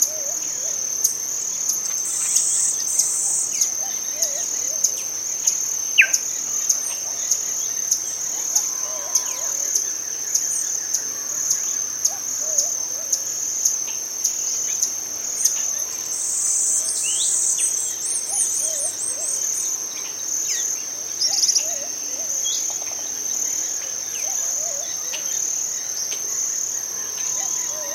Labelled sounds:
Yellow-browed Sparrow (Ammodramus aurifrons)
- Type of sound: song
- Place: Senador Guiomard, Rio Branco, State of Acre, Ramal do Japones, Margem direita do rio Acre, Brazil
- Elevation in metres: 200
- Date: 2015-09-07 05:45